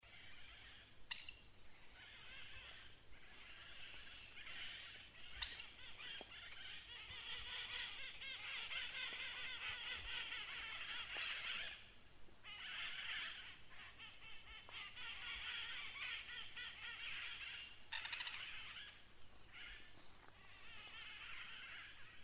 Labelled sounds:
Pale-mandibled Aracari (Pteroglossus erythropygius)
- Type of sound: call
- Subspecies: erythropygius
- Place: Peru Pozo del Pato, (above Quebrada Faical) Tumbes National Reserve, Peru
- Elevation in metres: 750